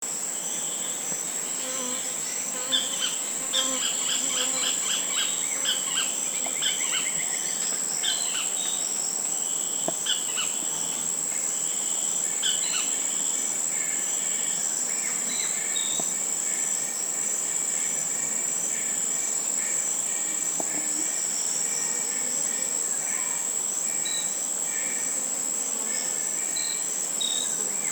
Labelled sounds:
Ruddy Spinetail (Synallaxis rutilans)
- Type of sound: song
- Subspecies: amazonica
- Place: Cujubim, Rondônia, Brazil
- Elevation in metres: 110
- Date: 2014-11-08 08:30
- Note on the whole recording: FCF1227 - Fonoteca Casa da Floresta